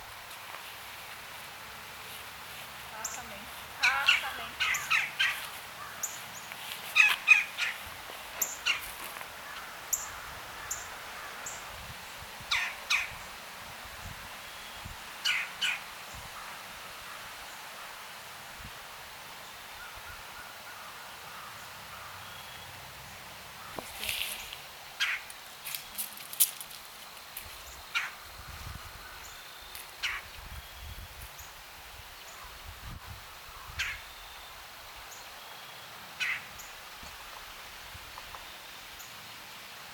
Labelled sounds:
Red-bellied Woodpecker (Melanerpes carolinus)
- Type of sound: call
- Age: adult
- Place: Cape Cod (near Barnstable), Barnstable County, Massachusetts, United States
- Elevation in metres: 0
- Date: 2021-10-18 12:40
- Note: Single individual calling from tree near Lake Elizabeth